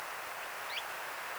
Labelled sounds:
Kentish Plover (Charadrius alexandrinus)
- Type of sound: call, nocturnal flight call, song
- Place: Arrondissement d'Arles (near Arles), Bouches-du-Rhone, Provence-Alpes-Côte d'Azur, France
- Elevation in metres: 0
- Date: 2022-04-06 05:00